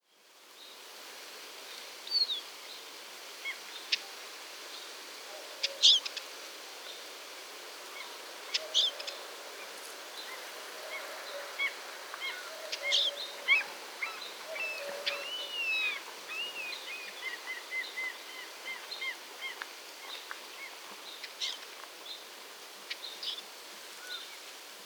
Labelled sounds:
Eurasian Siskin (Spinus spinus)
- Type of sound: call, flight call
- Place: Terråk, Bindal, Nordland, Norway
- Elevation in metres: 30
- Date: 2021-06-03 14:15